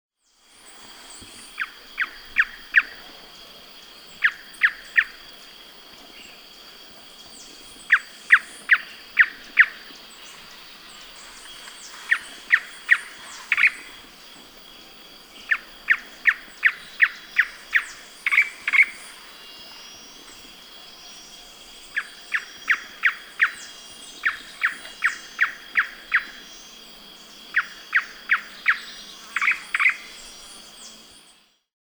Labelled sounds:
Southern White-fringed Antwren (Formicivora grisea)
- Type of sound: song
- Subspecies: grisea
- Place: Cristalino Jungle Lodge, MT, Brazil
- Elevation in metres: 200
- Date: 2011-09-09 8:35
- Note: Natural vocalization. In dry hilltop forest